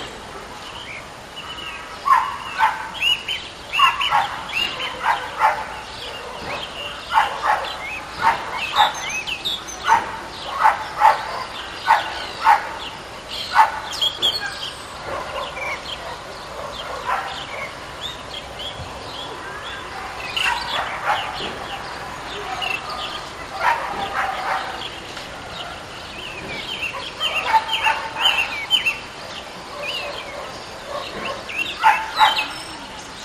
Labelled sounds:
Song Thrush (Turdus philomelos)
- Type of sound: song